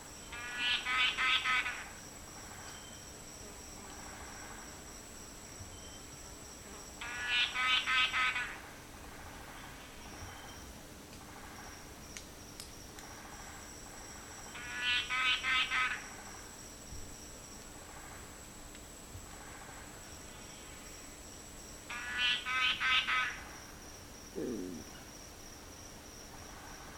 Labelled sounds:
Saffron-crested Tyrant-Manakin (Neopelma chrysocephalum)